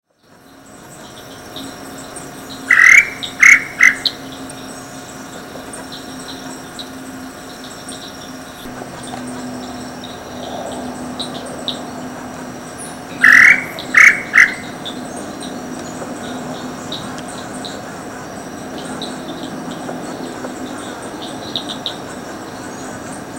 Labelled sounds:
Tataupa Tinamou (Crypturellus tataupa)
- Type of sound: song
- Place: Picinguaba, Ubatuba, São Paulo State, Brazil
- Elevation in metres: 10
- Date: 1991-11-15